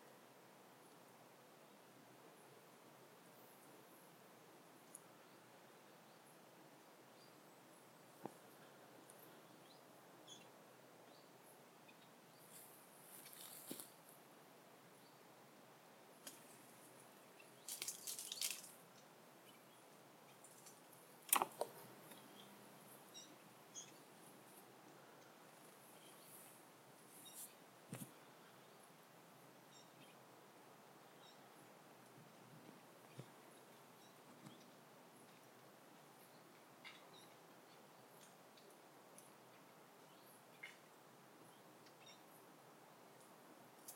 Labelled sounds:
Eurasian Blackcap (Sylvia atricapilla)
- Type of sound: alarm call, call
- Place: Bobingen / Schwettinger -in Bayern, Germany
- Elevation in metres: 516
- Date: 2021-09-07